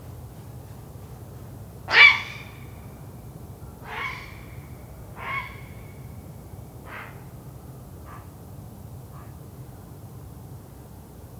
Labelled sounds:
Grey Heron (Ardea cinerea)
- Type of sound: flight call
- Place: Arnhem, Arnhem, Gelderland, Netherlands
- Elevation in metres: 10
- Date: 2015-10-27 01:16